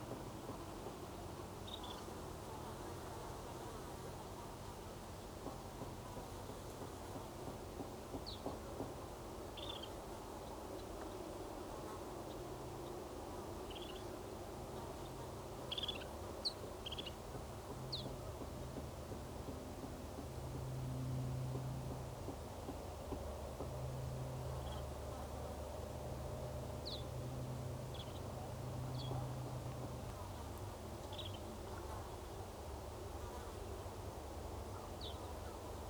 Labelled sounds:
Snow Bunting (Plectrophenax nivalis)